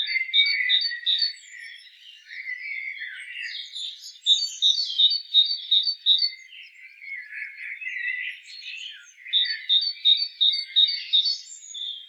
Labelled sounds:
Great Tit (Parus major)
- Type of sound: song